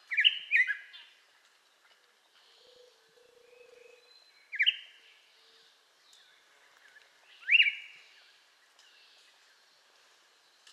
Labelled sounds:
Yellow Grosbeak (Pheucticus chrysopeplus)
- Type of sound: song